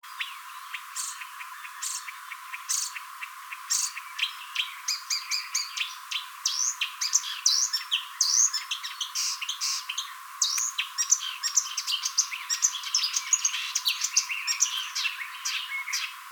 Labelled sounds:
Marsh Warbler (Acrocephalus palustris)
- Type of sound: imitation, song
- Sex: male
- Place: Cheboksary, gorod Cheboksary, Республика Чувашская - Чувашия, Russian Federation
- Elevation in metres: 190
- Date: 2014-06-02 14:00
- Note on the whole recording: imitation of African birds species...maybe someone knows what kinds?